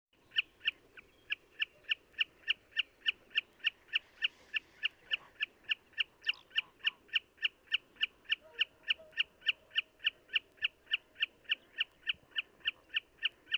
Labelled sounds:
Common Snipe (Gallinago gallinago)
- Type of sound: call, ground display
- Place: Ryholm, Västra Götaland, Sweden
- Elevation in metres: 100
- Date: 2018-05-02 21:34